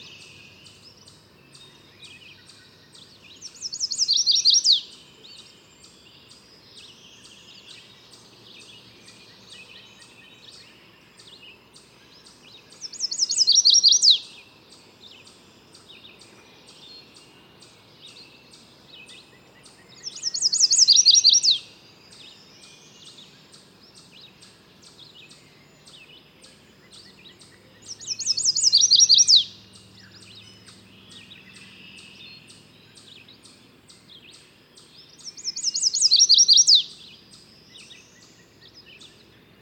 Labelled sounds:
Chestnut-sided Warbler (Setophaga pensylvanica)
- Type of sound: song
- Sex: male
- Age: adult
- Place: Lancy Brook Wetlands Brookline / Mason, Hillsborough County, New Hampshire, United States
- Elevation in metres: 110
- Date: 2021-06-09 06:30